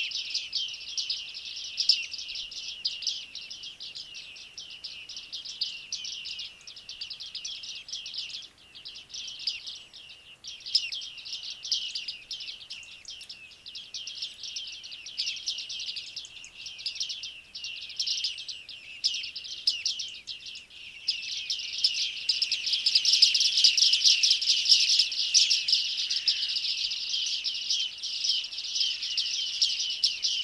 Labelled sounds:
Bearded Reedling (Panurus biarmicus)
- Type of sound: call